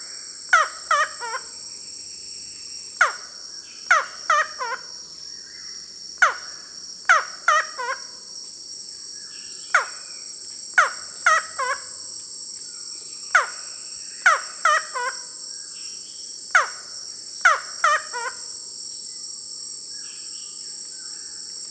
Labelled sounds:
Cryptic Forest Falcon (Micrastur mintoni)